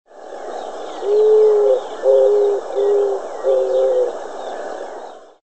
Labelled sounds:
Eared Dove (Zenaida auriculata)
- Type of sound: song
- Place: Saladillo-La Rinconada, Buenos Aires, Argentina
- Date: 2001-10-18